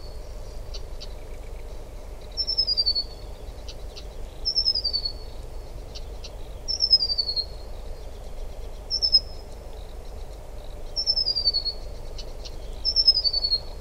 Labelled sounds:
Blyth's Reed Warbler (Acrocephalus dumetorum)